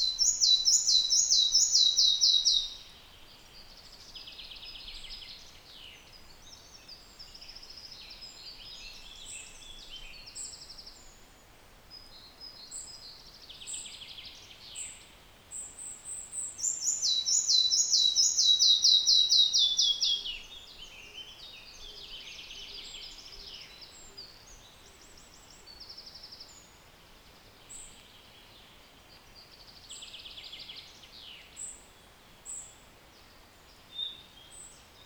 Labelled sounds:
Red-breasted Flycatcher (Ficedula parva)
- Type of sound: song